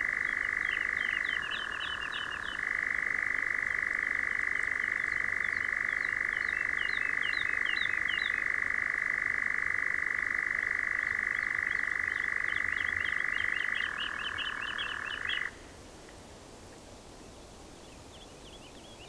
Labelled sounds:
European Nightjar (Caprimulgus europaeus)
- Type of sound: song